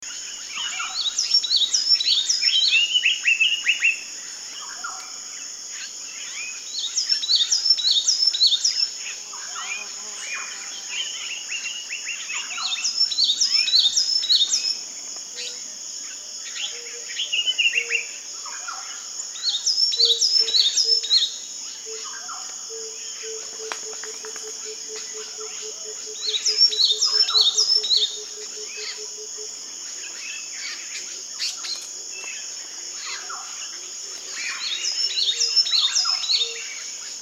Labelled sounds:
Cabanis's Bunting (Emberiza cabanisi)
- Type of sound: song
- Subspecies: orientalis
- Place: Dzalamyama - s of lodge nr dambo, Central Region, Malawi
- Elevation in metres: 1200
- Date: 2015-12-14 08:05
- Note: Same bird as XC366539